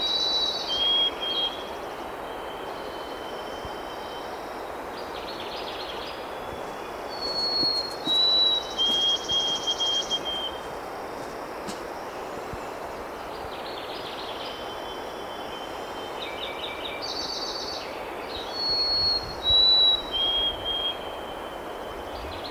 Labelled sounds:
White-throated Sparrow (Zonotrichia albicollis)
- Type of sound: song